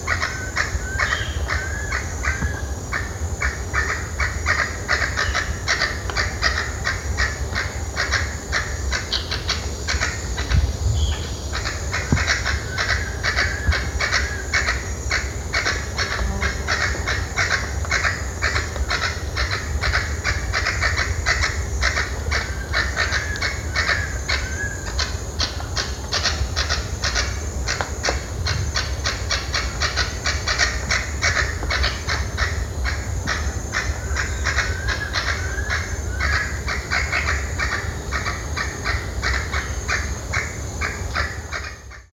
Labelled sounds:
Ivory-billed Aracari (Pteroglossus azara)
- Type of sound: call